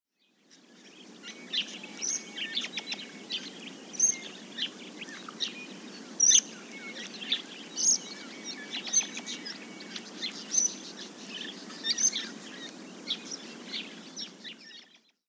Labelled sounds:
Blue-winged Parrot (Neophema chrysostoma)
- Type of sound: flight call
- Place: White Cliffs, Central Darling Shire Council, New South Wales, Australia
- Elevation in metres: 160
- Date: 2020-08-25 09:00
- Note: Calls from a bird flying overhead